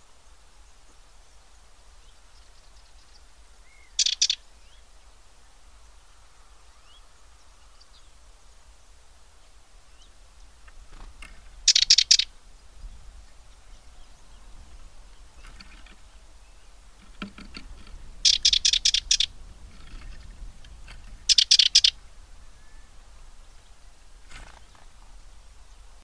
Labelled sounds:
Sardinian Warbler (Curruca melanocephala)
- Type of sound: call